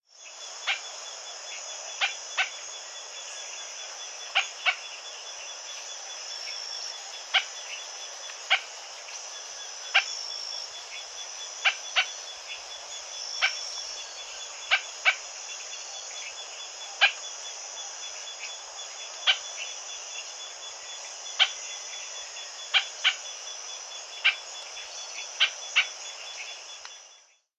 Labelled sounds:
Cabanis's Spinetail (Synallaxis cabanisi)
- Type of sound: song
- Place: Manu Amazonia Lodge, Cuzco, Peru
- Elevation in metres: 200
- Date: 2009-07-21 17:00
- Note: ID certainty 100%. (Archiv. tape 542 side A track 147 seq. A)